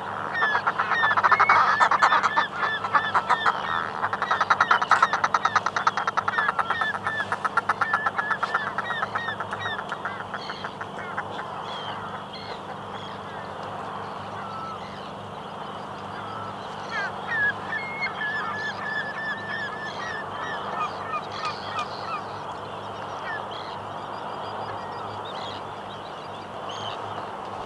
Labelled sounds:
Glaucous Gull (Larus hyperboreus)